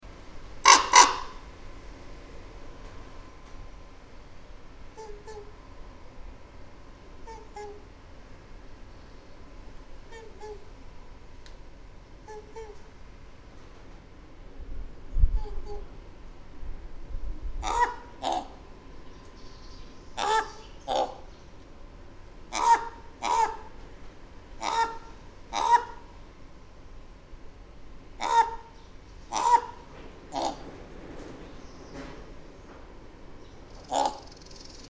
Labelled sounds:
Northern Raven (Corvus corax)
- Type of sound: call
- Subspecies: clarionensis
- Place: Isla Clarion, Mexico
- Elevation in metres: 10
- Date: 2022-03-05 15:30